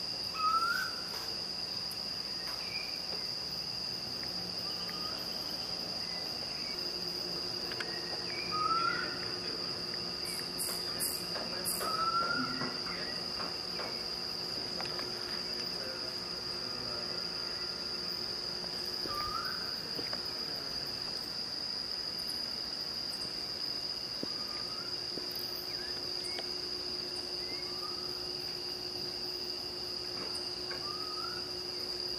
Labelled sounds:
Short-tailed Nighthawk (Lurocalis semitorquatus)
- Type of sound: call, flight call
- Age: adult
- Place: PN Iguacu, Parana state, Brazil
- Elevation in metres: 220
- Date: 2023-11-21 5:10
- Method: in the hand